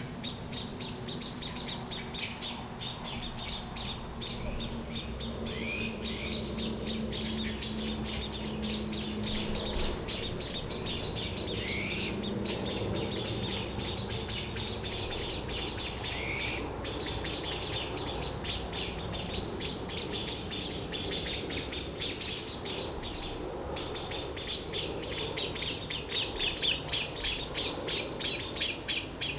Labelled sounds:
Common Blackbird (Turdus merula)
- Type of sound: alarm call